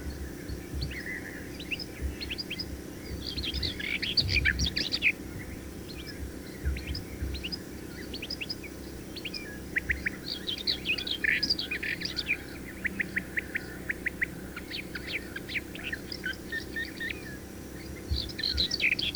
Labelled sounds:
Marsh Warbler (Acrocephalus palustris)
- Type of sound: song